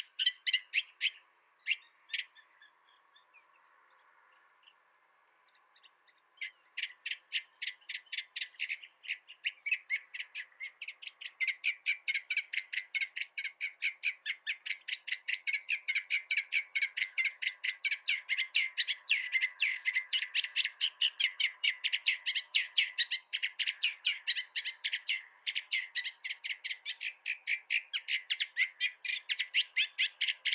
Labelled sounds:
Eurasian Reed Warbler (Acrocephalus scirpaceus)
- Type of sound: song